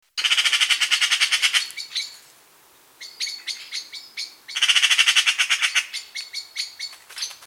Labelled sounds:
Eurasian Magpie (Pica pica)
- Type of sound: call
- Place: Ranmore Common, Dorking, Surrey, United Kingdom
- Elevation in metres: 170
- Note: From a garden. Magpie's probably predating Blackbirds nest